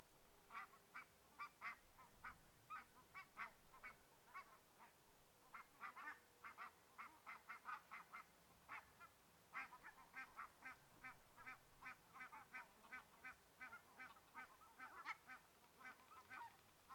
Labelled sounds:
Barnacle Goose (Branta leucopsis)
- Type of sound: call
- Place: Hensies, Hainaut, Wallonie, Belgium
- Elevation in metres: 20
- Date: 2021-02-14 09:00